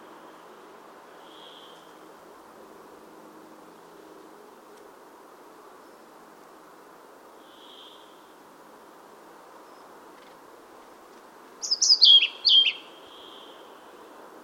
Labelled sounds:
European Pied Flycatcher (Ficedula hypoleuca)
- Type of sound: song